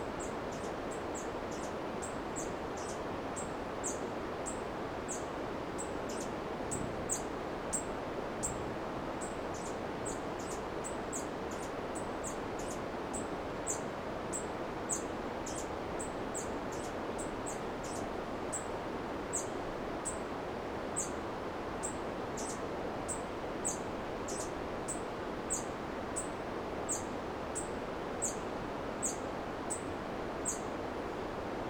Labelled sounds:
Violet Sabrewing (Campylopterus hemileucurus)
- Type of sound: call